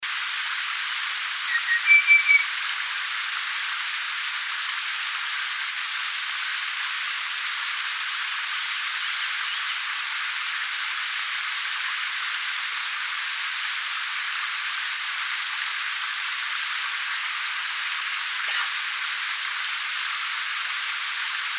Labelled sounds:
Brown-chested Jungle Flycatcher (Cyornis brunneatus)
- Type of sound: song
- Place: Emei Feng, Fujian, China
- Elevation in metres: 1300
- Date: 2014-05-14 06:36
- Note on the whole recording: Same bird as XC186675, XC186673, XC186677